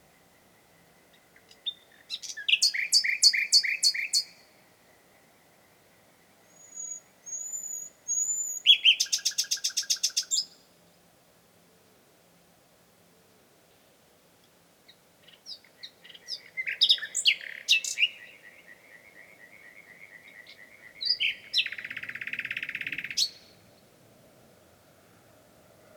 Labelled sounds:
Common Nightingale (Luscinia megarhynchos)
- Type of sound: song